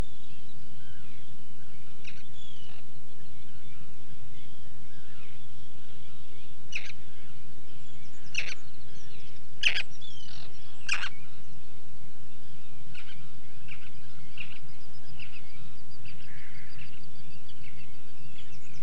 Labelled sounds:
Roseate Tern (Sterna dougallii)
- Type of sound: flight call
- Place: Carne, Wexford, County Wexford, Ireland
- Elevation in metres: 0
- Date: 2022-07-14 07:00